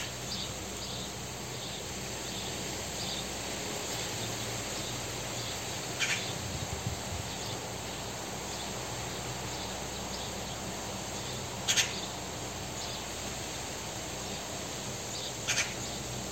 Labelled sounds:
Eurasian Magpie (Pica pica)
- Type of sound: call